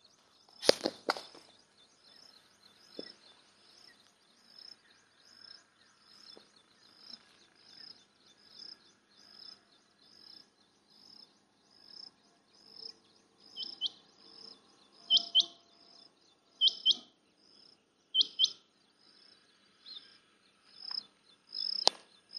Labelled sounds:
Rain Quail (Coturnix coromandelica)
- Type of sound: call